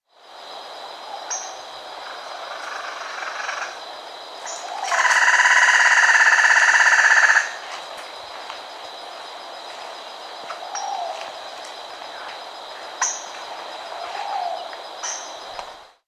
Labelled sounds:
Crimson-bellied Woodpecker (Campephilus haematogaster)
- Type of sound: call
- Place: Abra Patricia road, San Martín, Peru
- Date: 2007-12-31 11:40
- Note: ID certainty 100%. (Archiv. tape 524 side A track 42 seq. A)